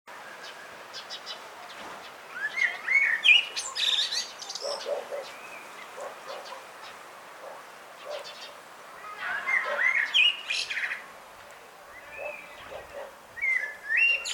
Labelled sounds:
Common Blackbird (Turdus merula)
- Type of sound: song
- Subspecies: intermedius
- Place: Jabagly, Kazakhstan
- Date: 2009-05-02